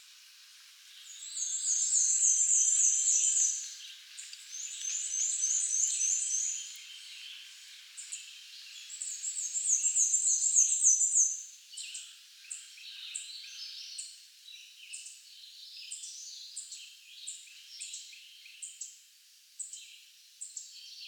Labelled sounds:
Black-and-white Warbler (Mniotilta varia)
- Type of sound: song